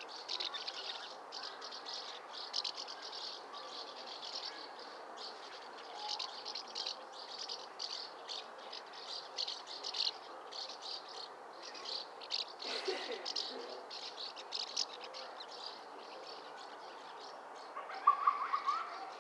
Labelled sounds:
Common House Martin (Delichon urbicum)
- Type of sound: flight call